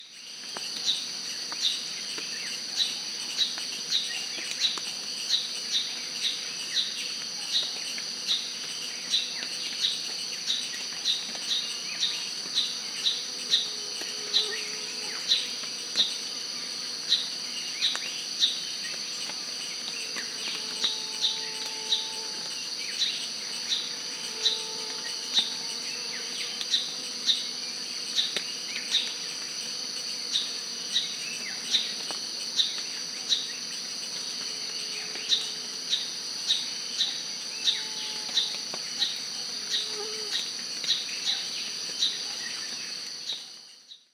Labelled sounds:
Vanikoro Flycatcher (Myiagra vanikorensis)
- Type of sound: call
- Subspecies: rufiventris
- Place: Navosa, Nadroga-Navosa, Western Division, Fiji
- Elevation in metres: 120
- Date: 2017-04-28 07:00